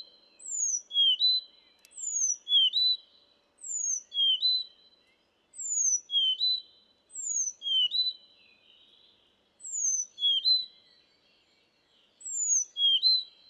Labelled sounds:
Blyth's Reed Warbler (Acrocephalus dumetorum)
- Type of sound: song